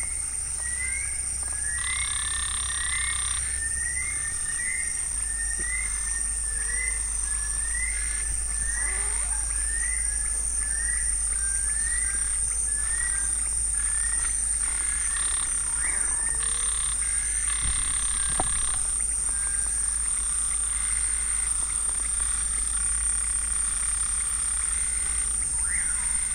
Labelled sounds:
Uniform Crake (Amaurolimnas concolor)
- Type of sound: song